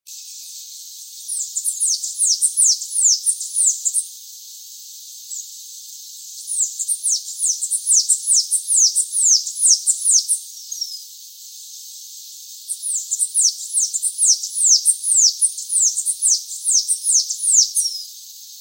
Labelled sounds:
Bananaquit (Coereba flaveola)
- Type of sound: song
- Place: El Eden (near La Tebaida), Quindio, Colombia
- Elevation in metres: 1200
- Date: 2010-06-05 10:00
- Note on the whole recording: Un individuo cantando en la copa de un parche de Guadua angustifolia